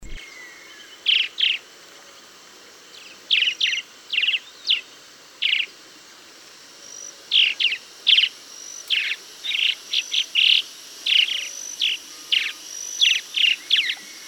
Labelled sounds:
Grey-breasted Martin (Progne chalybea)
- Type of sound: call
- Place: Serra dos Carajás. Road to dam at iron mine, Brazil
- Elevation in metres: 550
- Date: 2005-10-29 17:54
- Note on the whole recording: open area beside reservoir in terra firme forest - natural calls by c.6 birds perched in a cecropia overhanging the water